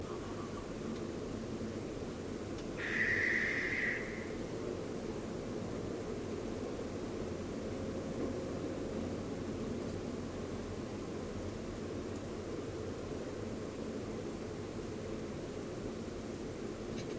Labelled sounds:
Western Barn Owl (Tyto alba)
- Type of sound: call
- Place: Driel, Overbetuwe, Gelderland, Netherlands
- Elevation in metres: 10
- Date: 2018-04-22 04:20